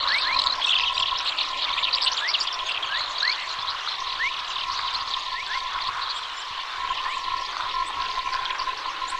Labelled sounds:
Lark Bunting (Calamospiza melanocorys)
- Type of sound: call
- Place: Sulphur springs valley, AZ, United States
- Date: 2007-02-18 11:10
- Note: ID certainty 100%. (Archiv. tape 500 side A track 358 seq. A)